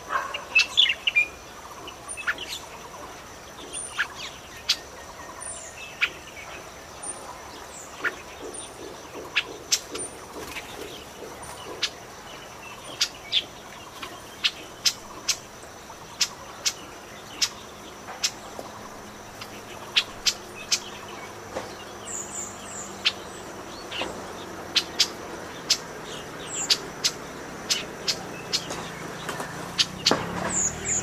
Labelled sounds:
Brown-headed Thrush (Turdus chrysolaus)